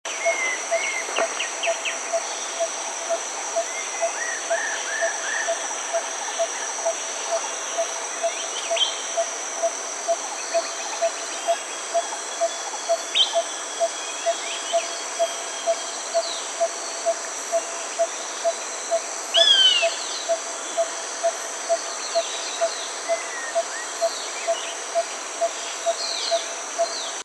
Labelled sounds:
Coppersmith Barbet (Psilopogon haemacephalus)
- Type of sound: song
- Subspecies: indicus
- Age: adult
- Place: Phong Nha-Ke Bang National Park, Vietnam
- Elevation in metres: 130
- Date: 2023-03-07 15:30